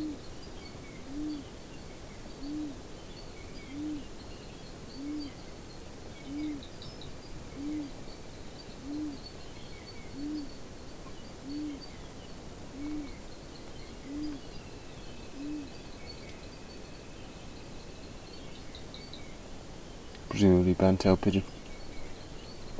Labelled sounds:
Band-tailed Pigeon (Patagioenas fasciata)
- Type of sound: song